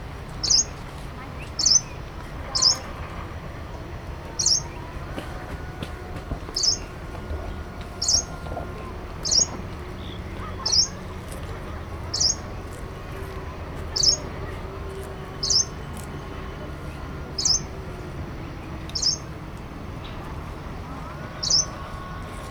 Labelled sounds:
Greenish Warbler (Phylloscopus trochiloides)
- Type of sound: call
- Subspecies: obscuratus
- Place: Jalpaiguri (near Binnaguri), Jalpaiguri Division, West Bengal, India
- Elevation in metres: 110
- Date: 2023-02-13 16:30